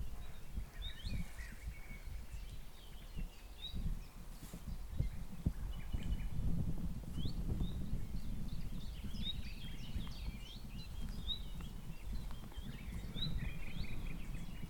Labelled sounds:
Common Nightingale (Luscinia megarhynchos)
- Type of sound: alarm call